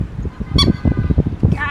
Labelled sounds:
Common Gallinule (Gallinula galeata)
- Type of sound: call
- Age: adult
- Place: Mirador de la Laguna Grande de La Molina, Peru
- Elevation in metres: 260
- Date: 2019-10-19 12:00
- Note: Adult calling to 2 juveniles when it found food, afterwars juveniles came swimming from the bush